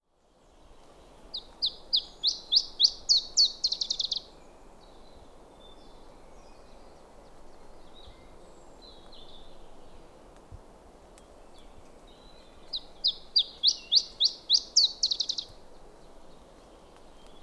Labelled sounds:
Iberian Chiffchaff (Phylloscopus ibericus)
- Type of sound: song
- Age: adult
- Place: Comarca Vaqueira (near Villafrontú), Asturias, Principado de Asturias, Spain
- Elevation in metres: 850
- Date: 2023-05-09 11:00